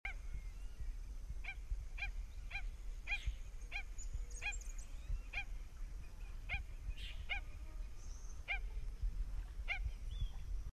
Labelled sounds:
White-backed Stilt (Himantopus melanurus)
- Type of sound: Single bird flushing
- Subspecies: melanurus
- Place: Laguna Blanca, Dep. San Pedro, Paraguay
- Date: 2008-10-21